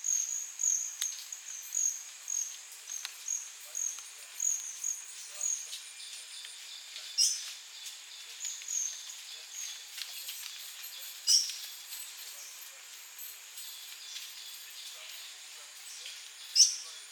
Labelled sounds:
Blue-eared Kingfisher (Alcedo meninting)
- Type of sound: duet